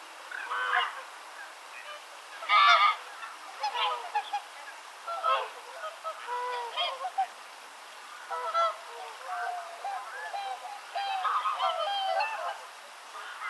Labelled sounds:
Whooper Swan (Cygnus cygnus)